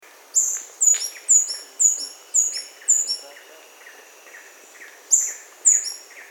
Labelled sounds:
Rufous-throated Sapphire (Hylocharis sapphirina)
- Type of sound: song
- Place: road to the Rio Cuyuni east of Tumeremo, Bolivar, Venezuela
- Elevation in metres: 200
- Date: 2006-12-30 10:00